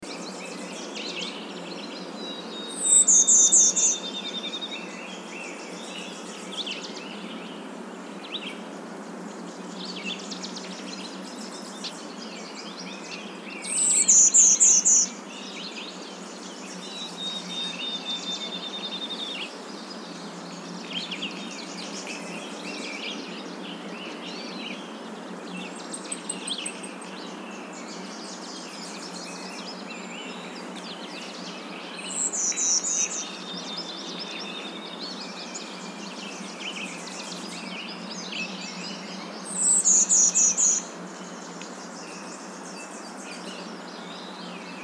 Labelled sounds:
Golden-winged Warbler (Vermivora chrysoptera)
- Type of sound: song
- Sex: male
- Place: Elsen's Hill, DuPage County, Illinois, United States
- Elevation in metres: 240
- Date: 2017-05-15 07:00